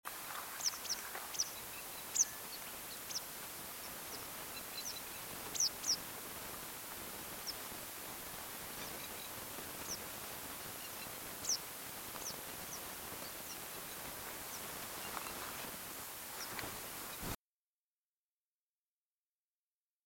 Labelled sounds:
Eastern Yellow Wagtail (Motacilla tschutschensis)
- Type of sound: flight call
- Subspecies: tschutschensis
- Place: Nimalaica Wetland, Shire of Broome, Western Australia, Australia
- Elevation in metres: 10
- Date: 2018-11-17 08:52
- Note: Bird foraging (then flushed) along edge of samphire and freshwater outflow from Nimalaica. Presumed race tschutschensis based on white supercilium (other regularly occurring race taivana generally shows yellow in the supercilium). Recording amplified and quite a bit of wind noise removed in Audacity